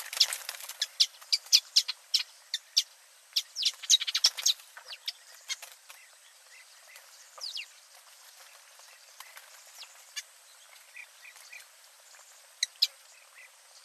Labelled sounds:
Black-headed Weaver (Ploceus melanocephalus)